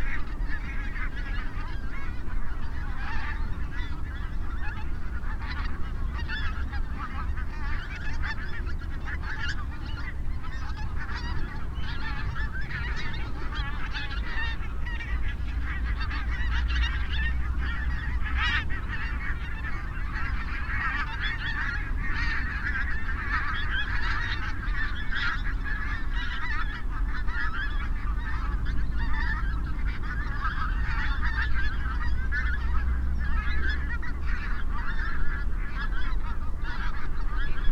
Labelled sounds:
Pink-footed Goose (Anser brachyrhynchus)